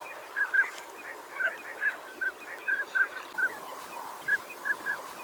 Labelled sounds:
Northern Pintail (Anas acuta)
- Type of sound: call
- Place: Diaccia Botrona marsh, Castiglione della Pescaia, Italy
- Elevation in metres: 0
- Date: 2010-02-08 18:30
- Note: calls of male